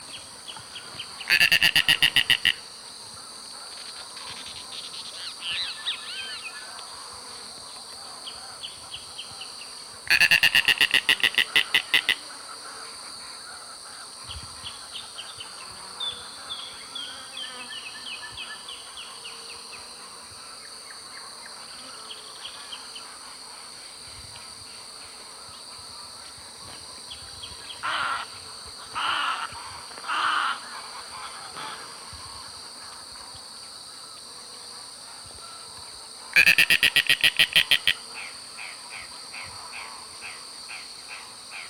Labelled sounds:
Snail Kite (Rostrhamus sociabilis)
- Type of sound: call
- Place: Pantanal, Pixaim area, Mato Grosso, Brazil
- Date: 2005-08-01 08:15
- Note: ID certainty 100%. (Archiv. tape 379 side A track 31 seq. A)